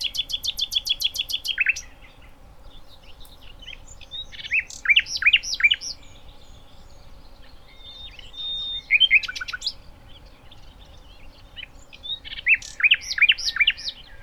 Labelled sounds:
Common Nightingale (Luscinia megarhynchos)
- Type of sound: song